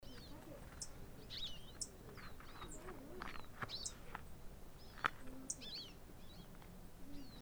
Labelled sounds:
Black-hooded Sierra Finch (Phrygilus atriceps)
- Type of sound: call
- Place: Azul Pampa, Jujuy, Argentina
- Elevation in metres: 3500
- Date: 2012-02-12 10:00